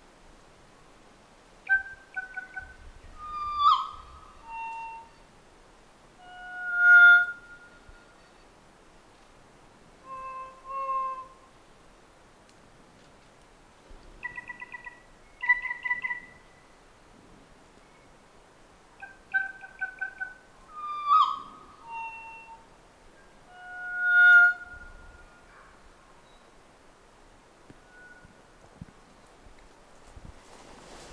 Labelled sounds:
North Island Kokako (Callaeas wilsoni)